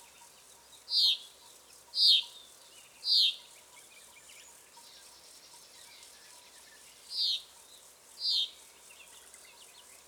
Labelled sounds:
Common Chaffinch (Fringilla coelebs)
- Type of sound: rain call